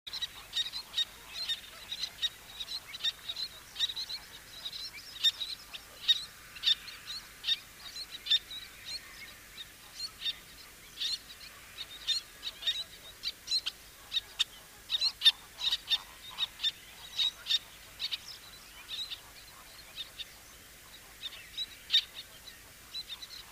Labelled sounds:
Little Tern (Sternula albifrons)
- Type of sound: begging call, flight call
- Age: juvenile
- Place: salinas de bonanza, sanlúcar de barrameda, cádiz, andalucía, Spain
- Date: 2016-08-07